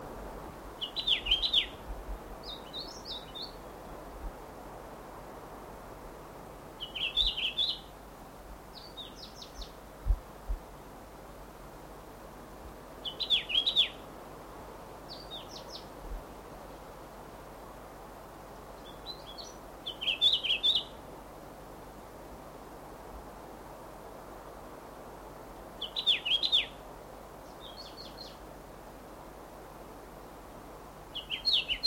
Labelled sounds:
Bianchi's Warbler (Phylloscopus valentini)
- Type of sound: song
- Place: Wolong, China
- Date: 1999-06-04
- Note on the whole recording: Previously published on AVoCet as AV5595. Certainty: 100%. ID determined by: not specifically indicated; recordist normally sees birds recorded and indicates if any question; original ID as S. burkii, assumed on geographical grounds to be this. GPS: xeno-canto